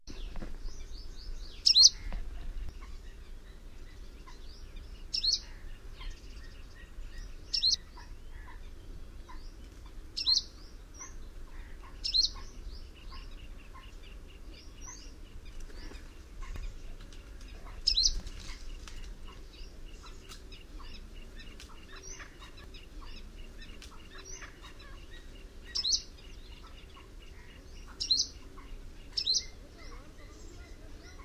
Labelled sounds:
Hume's Leaf Warbler (Phylloscopus humei)
- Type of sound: call
- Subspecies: humei
- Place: Shreenagar Rural, Bharatpur, Rajasthan, India
- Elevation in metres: 180
- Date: 2002-03-05